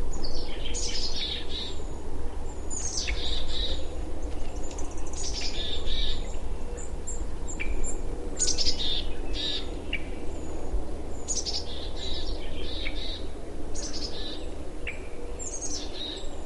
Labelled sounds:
Mountain Chickadee (Poecile gambeli)
- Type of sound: call